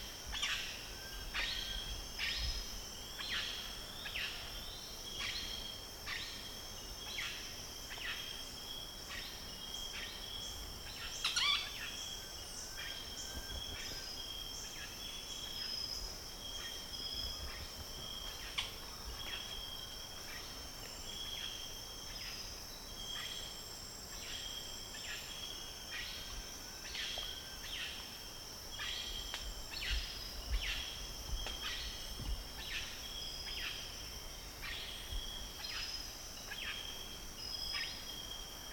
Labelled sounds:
Olive-backed Foliage-gleaner (Automolus infuscatus)